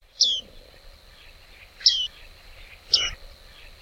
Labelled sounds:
Bearded Reedling (Panurus biarmicus)
- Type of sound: call
- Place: Sultan Marshes, Kayseri, Turkey
- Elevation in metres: 1100
- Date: 2007-05-24 07:00